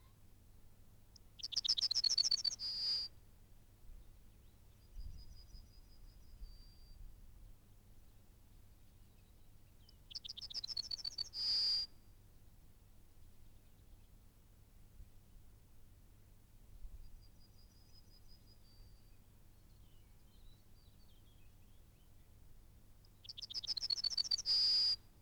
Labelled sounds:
Corn Bunting (Emberiza calandra)
- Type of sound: imitation, song
- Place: Slag heap of Buštěhrad, Kladno District, Central Bohemian Region, Czech Republic
- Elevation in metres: 360
- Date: 2012-04-26 11:00
- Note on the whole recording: An aberrant Corn bunting that imitated Yellowhammer. In this recording, a real Yellowhammer can be heard in the background. An article about this bird is to appear in Sylvia, the Journal of the Czech Society for Ornithology